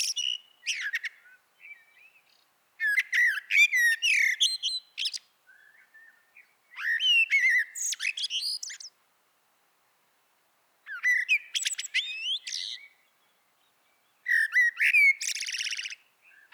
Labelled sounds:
Common Blackbird (Turdus merula)
- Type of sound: song